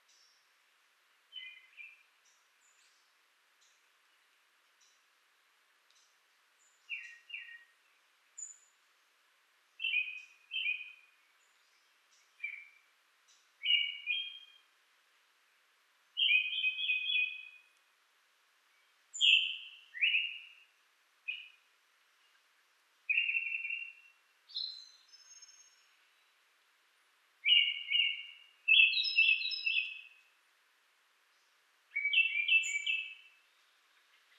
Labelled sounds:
Black Thrush (Turdus infuscatus)
- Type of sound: song